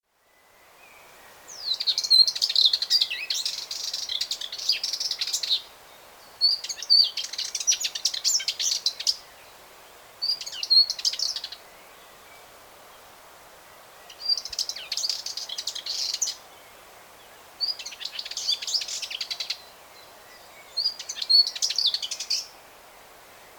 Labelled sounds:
Subalpine Warbler (Sylvia cantillans)
- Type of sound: song
- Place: Ripe di Civitella, TE, Italy
- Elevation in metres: 700
- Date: 2016-06-03 13:00
- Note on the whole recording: A rather collaborative male, follows me on the trail for some 50 meters while singing non-stop